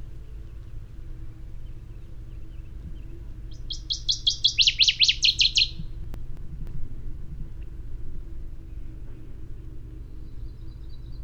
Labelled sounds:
Northern Waterthrush (Parkesia noveboracensis)
- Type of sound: song